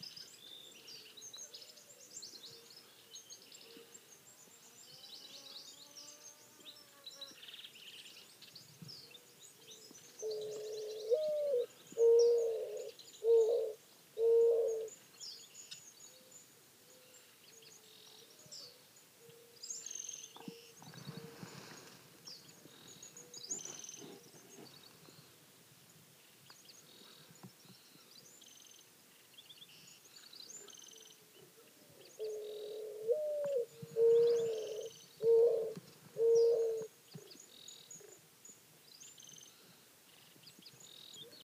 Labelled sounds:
Mourning Dove (Zenaida macroura)
- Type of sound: song